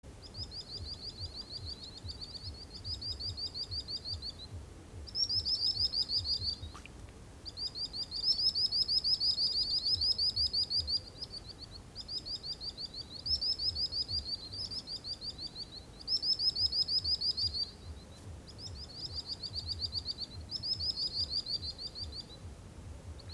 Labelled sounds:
Common Sandpiper (Actitis hypoleucos)
- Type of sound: call
- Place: Cheboksarskiy Rayon, Chuvashia Republic, Russian Federation
- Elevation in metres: 60
- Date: 2019-09-06 19:00